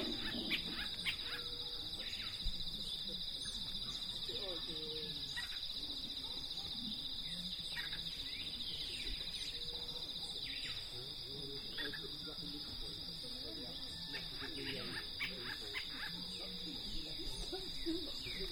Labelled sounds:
Jet Antbird (Cercomacra nigricans)